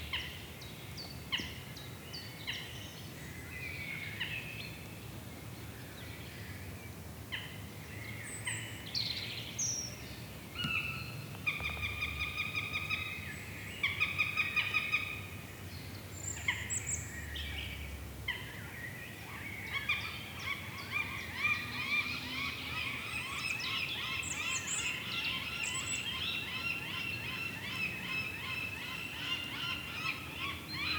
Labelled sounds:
Northern Goshawk (Accipiter gentilis)
- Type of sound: call